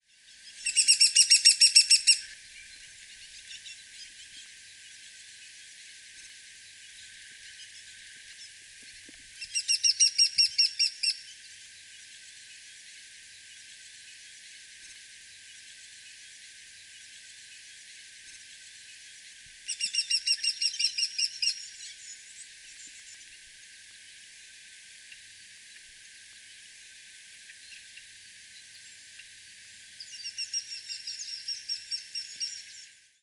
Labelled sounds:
Lesser Spotted Woodpecker (Dryobates minor)
- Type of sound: call
- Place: Gothenburg, Mölndal Municipality, Västra Götaland County, Sweden
- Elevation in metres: 80
- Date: 2022-06-26 06:30